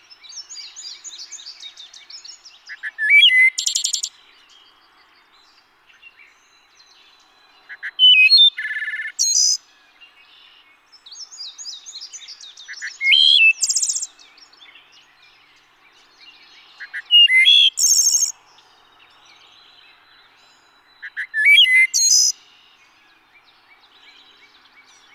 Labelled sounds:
Wood Thrush (Hylocichla mustelina)
- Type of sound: song